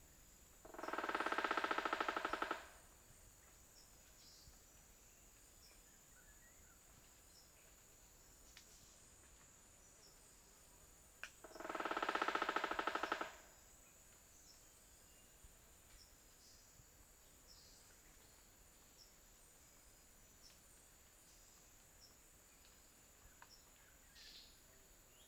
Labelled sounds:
Pale-headed Woodpecker (Gecinulus grantia)
- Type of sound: drumming
- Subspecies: indochinensis
- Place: Cát Tiên National Park, Vietnam
- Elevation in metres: 180
- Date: 2015-11-27 08:30
- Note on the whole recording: Recording not edited. Natural pauses between drum rolls left in. Bird in mature, tall, thick, bamboo stand in secondary mixed semi-evergreen rainforest. Bird drummed on bamboo